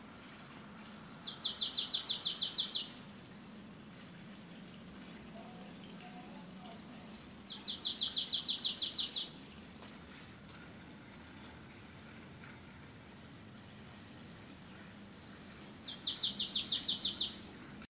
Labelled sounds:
Marsh Tit (Poecile palustris)
- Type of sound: song
- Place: Rodersdorf, Dorneck, Solothurn, Switzerland
- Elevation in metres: 380
- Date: 2015-03-08